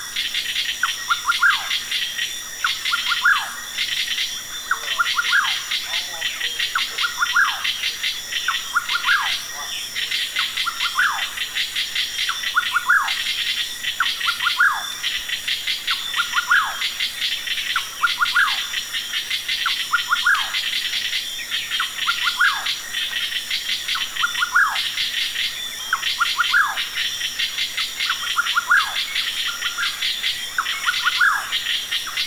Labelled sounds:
Rufous Nightjar (Antrostomus rufus)
- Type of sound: song
- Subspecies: otiosus
- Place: Ravine la Chaloupe, near Des Barra, St. Lucia, St Lucia
- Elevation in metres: 220
- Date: 1994-04-23
- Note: Responding to playback. Cicadas and another Rufous Nightjar in background